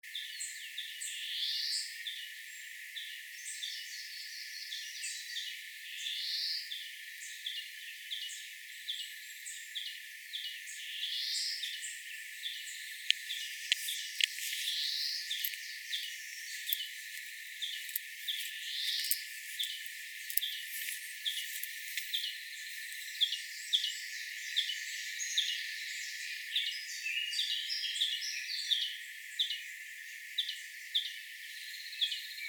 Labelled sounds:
European Greenfinch (Chloris chloris)
- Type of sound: call
- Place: Cheboksary, gorod Cheboksary, Республика Чувашская - Чувашия, Russian Federation
- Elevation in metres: 190
- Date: 2014-06-10 12:00